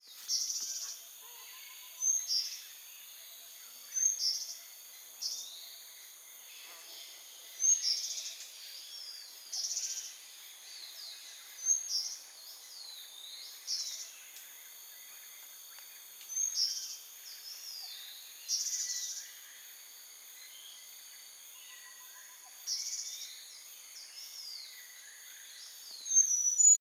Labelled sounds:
Rufous-chested Flycatcher (Ficedula dumetoria)
- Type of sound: call, subsong
- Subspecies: muelleri
- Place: Jenut Muda, Taman Negara Pahang, Malaysia
- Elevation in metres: 80
- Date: 2023-08-29 09:30